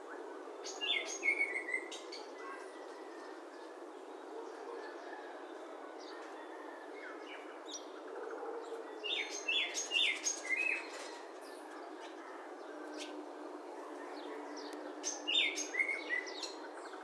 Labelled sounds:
Blue Mockingbird (Melanotis caerulescens)
- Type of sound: song